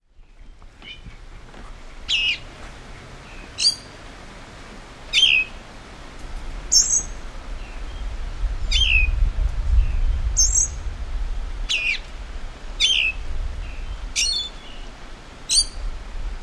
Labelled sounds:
Red-legged Thrush (Turdus plumbeus)
- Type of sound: song
- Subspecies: plumbeus
- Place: Central Abaco, Bahamas
- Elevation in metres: 0
- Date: 2015-04-05 15:00